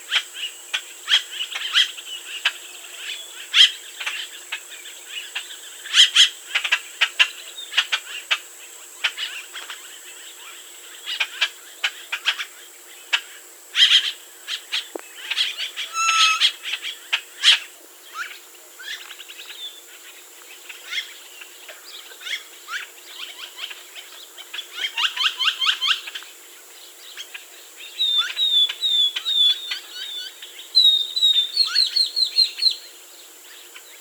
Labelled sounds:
Great-tailed Grackle (Quiscalus mexicanus)